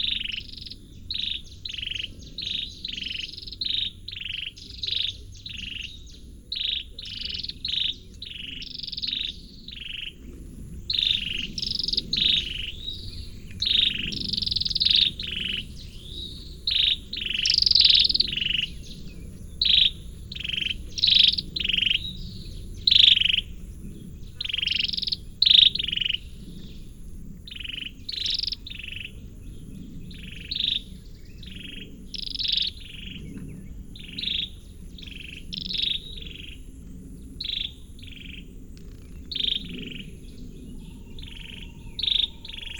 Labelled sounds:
Dark-necked Tailorbird (Orthotomus atrogularis)
- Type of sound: call